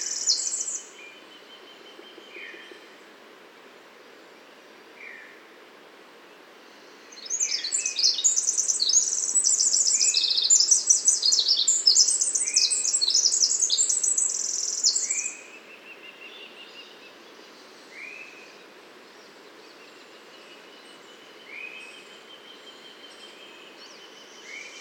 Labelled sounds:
Pacific Wren (Troglodytes pacificus)
- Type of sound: song